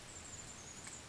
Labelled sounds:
Green-backed Firecrown (Sephanoides sephaniodes)
- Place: Parque Oncol, Los Ríos, Chile
- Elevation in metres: 130
- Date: 2017-01-16 12:00